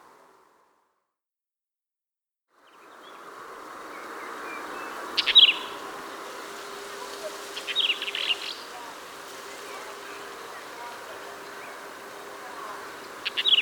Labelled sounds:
Eastern Black-eared Wheatear (Oenanthe melanoleuca)